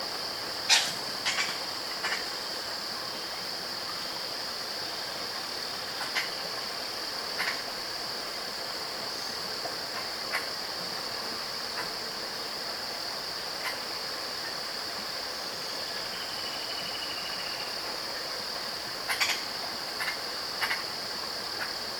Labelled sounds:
Lettered Aracari (Pteroglossus inscriptus)
- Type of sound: song
- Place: Rosário Oeste, Mato Grosso, Brazil
- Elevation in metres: 200
- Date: 2013-11-20 17:34